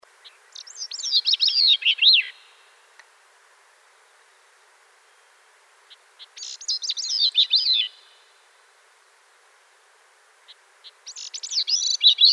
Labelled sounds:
Grey-cheeked Thrush (Catharus minimus)
- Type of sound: song
- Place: Dalton Highway, AK, United States
- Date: 2008-06-16